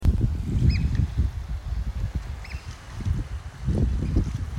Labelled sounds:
Pied Oystercatcher (Haematopus longirostris)
- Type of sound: flight call
- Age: adult
- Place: Murrays Beach, City of Lake Macquarie, New South Wales, Australia
- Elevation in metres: 20
- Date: 2022-08-08 10:00
- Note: A bird calling three times after taking off from rocks in the lake. Clip edited using Audacity to reduce wind noise